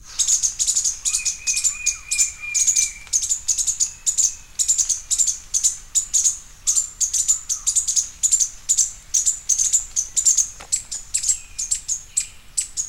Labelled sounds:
Olive Spinetail (Cranioleuca obsoleta)
- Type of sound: call
- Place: Intervales National Park, Sao Paulo, Brazil
- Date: 2004-08-06 06:45
- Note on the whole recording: ID certainty 100%. (Archiv. tape 331 side B track 22 seq. C)